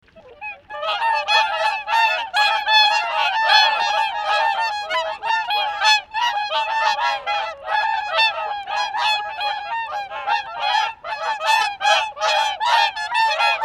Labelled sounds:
Whooper Swan (Cygnus cygnus)
- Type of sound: call
- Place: Odaito Rest Area, Hokkaido, Japan
- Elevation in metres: 0
- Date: 2013-12-29 08:00
- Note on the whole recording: natural vocalizations; calls from a flock of a hundred or so swans sitting on the ice on a mostly frozen estuary. In this cut the intensity of the calling picks up as I walked towards the birds